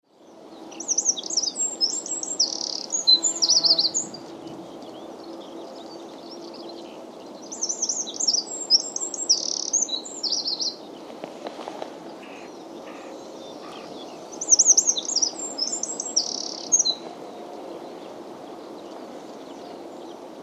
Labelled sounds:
Eurasian Wren (Troglodytes troglodytes)
- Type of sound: song
- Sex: male
- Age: adult
- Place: Alto das Rabadeiras, Forcarei, Galicia, Spain
- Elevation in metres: 700
- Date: 2022-02-28 12:00